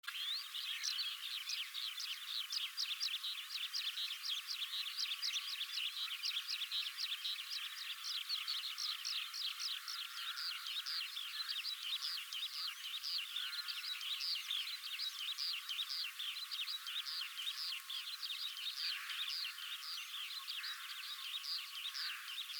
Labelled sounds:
Oriental Skylark (Alauda gulgula)
- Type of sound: song
- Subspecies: inconspicua
- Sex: male
- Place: Jizzakh District, Jizzakh Province, Uzbekistan
- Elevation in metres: 300
- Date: 2014-05-07 05:00